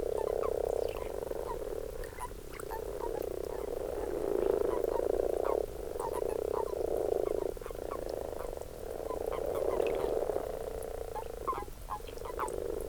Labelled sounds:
Common Frog (Rana temporaria)
- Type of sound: advertisement call